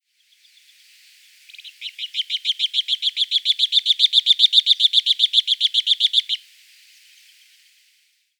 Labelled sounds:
Rufous-banded Miner (Geositta rufipennis)
- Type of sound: call, song
- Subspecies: fasciata
- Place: Av. Los Condores, Farrellones, Chile
- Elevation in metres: 2600
- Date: 2019-11-21 11:30
- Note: I identified this call as territorial call because, before this behavior, it was moving nesting material into a cavity. Later it set over a rock and sang, where I recorded